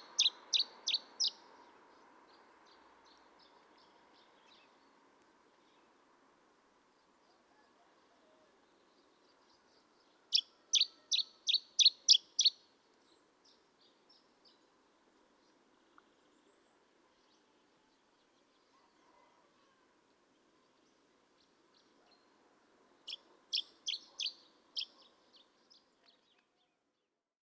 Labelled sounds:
Canary Islands Chiffchaff (Phylloscopus canariensis)
- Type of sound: song